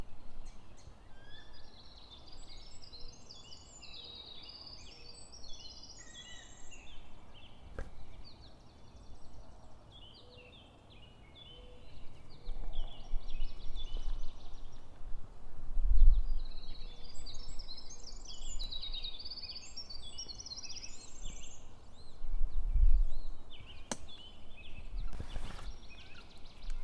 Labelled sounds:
Winter Wren (Troglodytes hiemalis)
- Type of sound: song
- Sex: male
- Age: adult
- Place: Cavan-Monaghan (near Peterborough), Peterborough County, Ontario, Canada
- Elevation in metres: 190
- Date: 2020-05-02 08:00